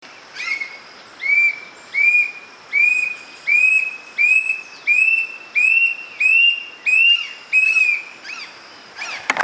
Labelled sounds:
Grey-hooded Attila (Attila rufus)
- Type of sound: song
- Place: Vila residencial usina GPS Copel, Antonina, Paraná, Brazil
- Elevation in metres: 130
- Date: 2017-11-06 09:28